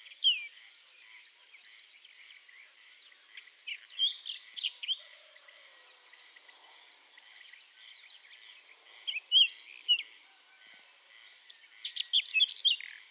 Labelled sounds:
Whinchat (Saxicola rubetra)
- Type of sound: song